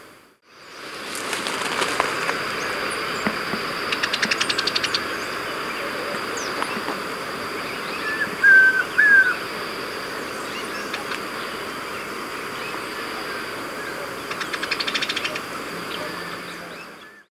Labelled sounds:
Shiny Cowbird (Molothrus bonariensis)
- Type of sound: call